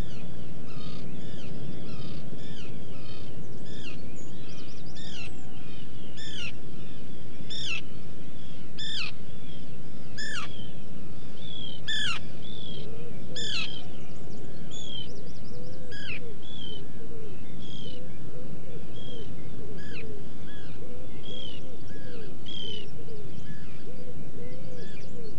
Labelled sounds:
Common Tern (Sterna hirundo)
- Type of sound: flight call